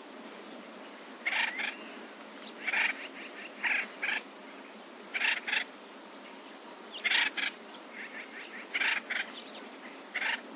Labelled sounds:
Yellow-billed Magpie (Pica nuttalli)
- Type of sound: call